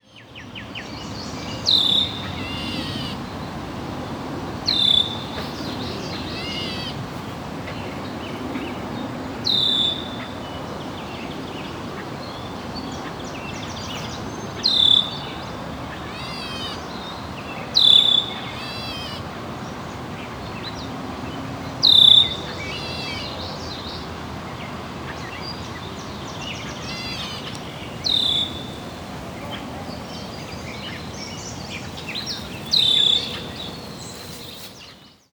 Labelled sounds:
Red-winged Blackbird (Agelaius phoeniceus)
- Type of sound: call
- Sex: male
- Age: adult
- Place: Battle Creek Upper Afton (near Maplewood), Ramsey County, Minnesota, United States
- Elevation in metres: 300
- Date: 2023-06-19 16:25